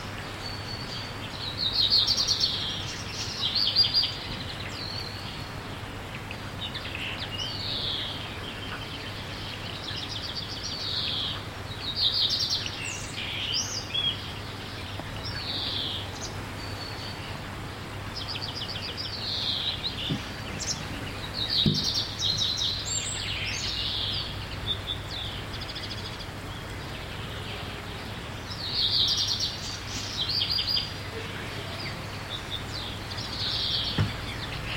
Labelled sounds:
Common Redstart (Phoenicurus phoenicurus)
- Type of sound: song